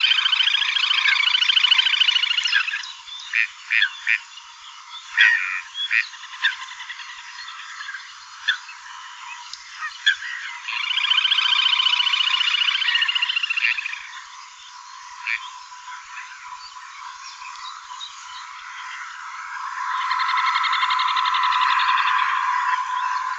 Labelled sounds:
Little Grebe (Tachybaptus ruficollis)
- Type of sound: song
- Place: Münster, Münster, North Rhine-Westphalia, Germany
- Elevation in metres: 50
- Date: 2013-05-05 08:30